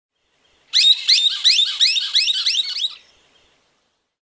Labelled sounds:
Scimitar-billed Woodcreeper (Drymornis bridgesii)
- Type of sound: song
- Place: Argentina Estancia El Potrero (casco), Gualeguaychu_Entre Rios, Argentina